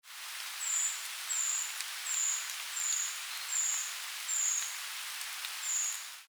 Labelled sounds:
Eurasian Treecreeper (Certhia familiaris)
- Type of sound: call
- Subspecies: familiaris
- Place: 57°59'50.65'N 24°40'3.64'E, Estonia
- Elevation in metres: 58
- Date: 2009-08-25 16:00